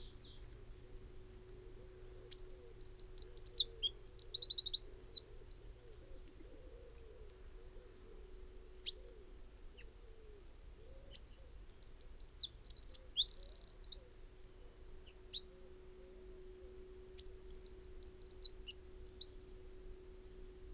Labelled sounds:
Eurasian Wren (Troglodytes troglodytes)
- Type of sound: song
- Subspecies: troglodytes
- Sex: male
- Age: adult
- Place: Ryedale District, (near West Lutton), North Yorkshire, England, United Kingdom
- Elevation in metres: 90
- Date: 2021-09-10 07:23
- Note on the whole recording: Wren song ... not filtered ... background noise